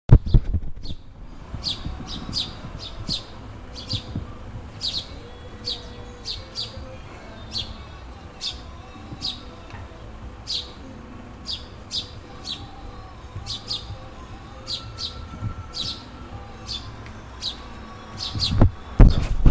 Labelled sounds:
House Sparrow (Passer domesticus)
- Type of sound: begging call
- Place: coria del río, sevilla, andalucía, Spain
- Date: 2014-07-10